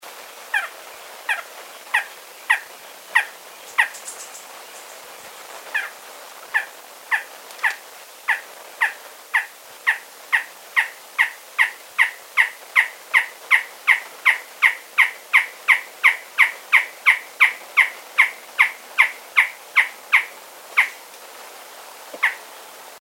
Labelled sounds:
Rufous-vented Tapaculo (Scytalopus femoralis)
- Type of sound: song
- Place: ACP Abra Patricia-Alto Nieva, San Martín, Peru
- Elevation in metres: 1900
- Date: 2002-10-11 06:30